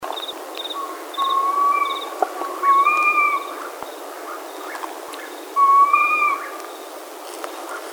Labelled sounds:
Northern Saw-whet Owl (Aegolius acadicus)
- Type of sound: call
- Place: Pinery Canyon upper campground, Coronado National Forest, Cochise County, Arizona, United States
- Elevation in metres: 2100
- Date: 2009-05-08 21:30
- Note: Wail from unseen bird in response to playback in pine/douglas-fir forest